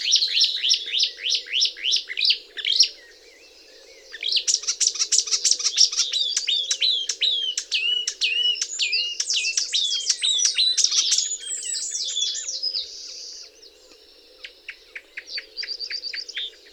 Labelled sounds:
Marsh Warbler (Acrocephalus palustris)
- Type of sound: song